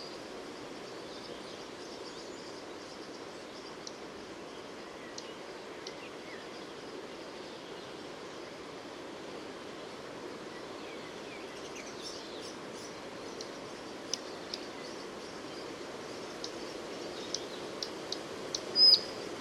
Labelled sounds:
Collared Flycatcher (Ficedula albicollis)
- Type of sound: song